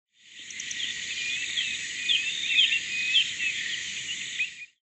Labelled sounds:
Klaas's Cuckoo (Chrysococcyx klaas)
- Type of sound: song
- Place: Tzaneen area, Limpopo, South Africa
- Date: 2013-02-05 08:00